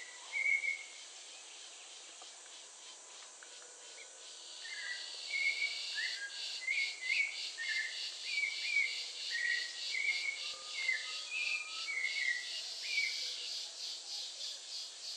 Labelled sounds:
Hauxwell's Thrush (Turdus hauxwelli)
- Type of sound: song